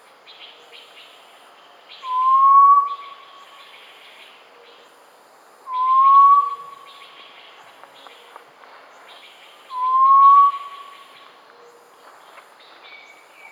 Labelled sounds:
Hill Partridge (Arborophila torqueola)
- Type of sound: song